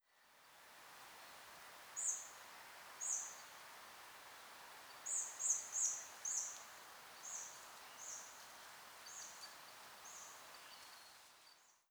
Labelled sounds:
Hawfinch (Coccothraustes coccothraustes)
- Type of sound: call, flight call
- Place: Park Północny (near Tychy), Tychy, śląskie, Poland
- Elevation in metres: 260
- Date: 2019-10-24 14:00